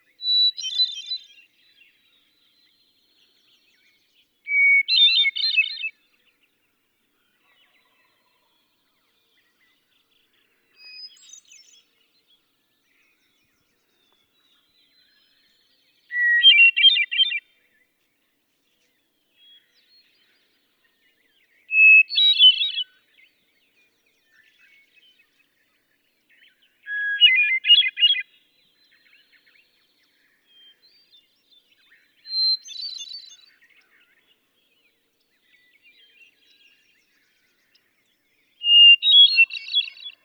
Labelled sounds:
Hermit Thrush (Catharus guttatus)
- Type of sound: song